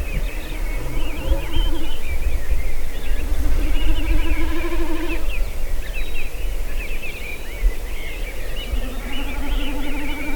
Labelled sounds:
Common Snipe (Gallinago gallinago)
- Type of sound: song